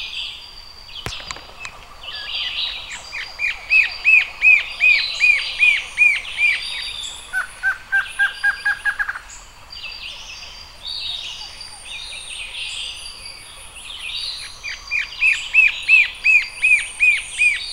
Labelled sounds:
Silvery-flanked Antwren (Myrmotherula luctuosa)
- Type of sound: song